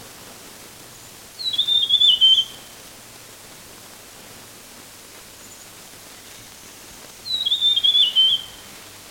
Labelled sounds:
Rufous Sibia (Heterophasia capistrata)
- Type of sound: song
- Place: Godawari, Lalitpur, Bagmati Province, Nepal
- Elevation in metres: 2300
- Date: 1986-12-28 13:30
- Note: One in middle storey, on open forest slope at 2300m